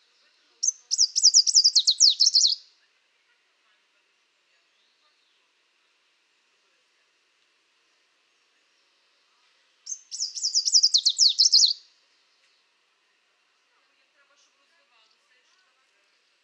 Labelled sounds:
Greenish Warbler (Phylloscopus trochiloides)
- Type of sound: song